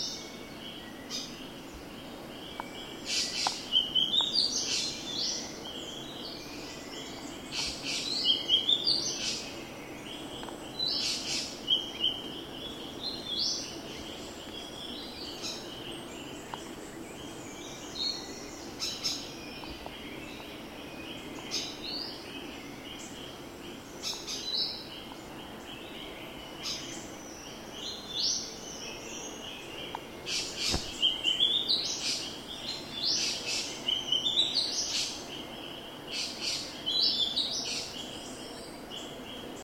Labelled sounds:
Balicassiao (Dicrurus balicassius)
- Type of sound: song